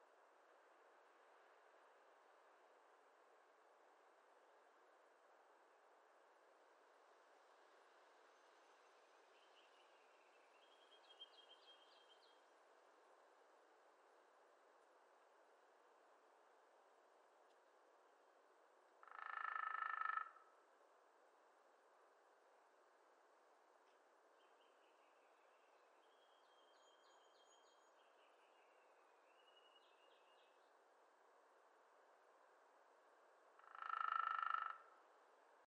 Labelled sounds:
Hairy Woodpecker (Leuconotopicus villosus)
- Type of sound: drumming